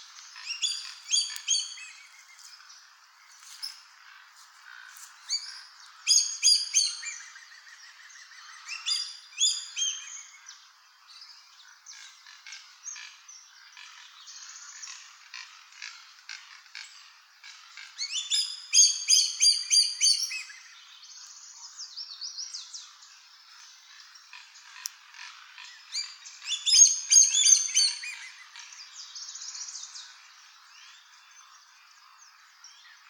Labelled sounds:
Common Black Hawk (Buteogallus anthracinus)
- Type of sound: song